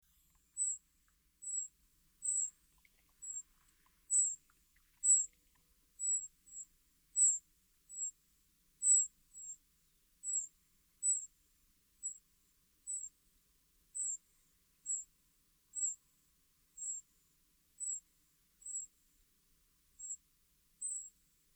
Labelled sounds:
Yellowhammer (Emberiza citrinella)
- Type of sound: call, high-frequency call
- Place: Nes, Ringsaker, County of Hedmark, Norway
- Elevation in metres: 260
- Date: 2018-04-12 13:23